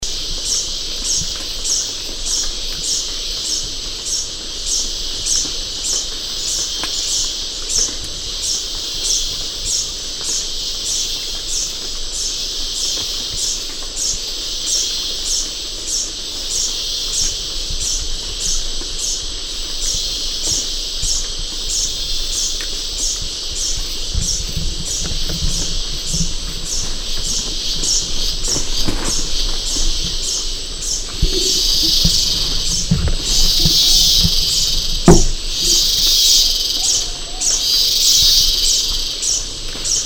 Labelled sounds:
Long-billed Hermit (Phaethornis longirostris)
- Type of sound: song
- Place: La Selva Biological Station, Sarapiqui, Heredia, Costa Rica
- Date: 2010-06-19 7:44